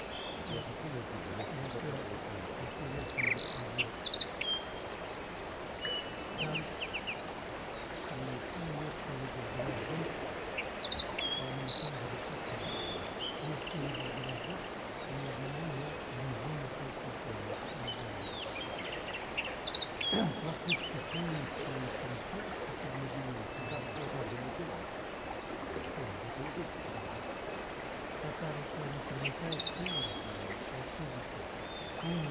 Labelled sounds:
Black-faced Bunting (Emberiza spodocephala)
- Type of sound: song